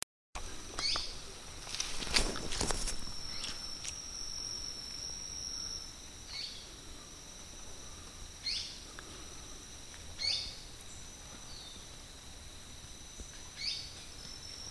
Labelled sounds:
Saffron-headed Parrot (Pyrilia pyrilia)
- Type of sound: Flight Call
- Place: Cerro de la Paz, nr. Serrania de los Yariguies, mun. Zapatoca Santande, Colombia
- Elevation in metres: 1300